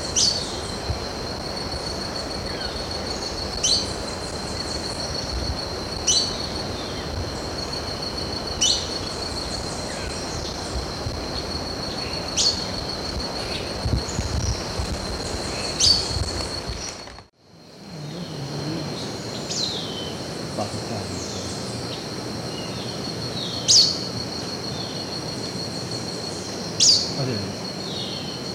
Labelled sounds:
Plain-winged Antwren (Myrmotherula behni)
- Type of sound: calls